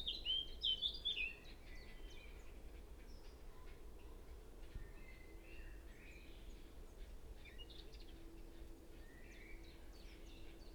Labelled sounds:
Eurasian Blackcap (Sylvia atricapilla)
- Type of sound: song